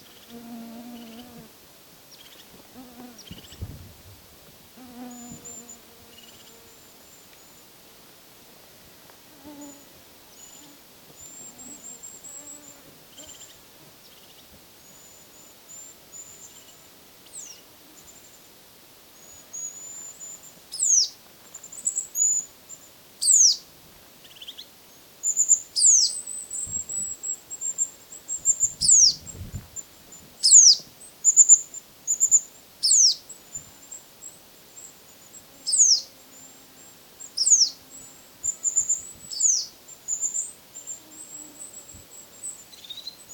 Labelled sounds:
European Crested Tit (Lophophanes cristatus)
- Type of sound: call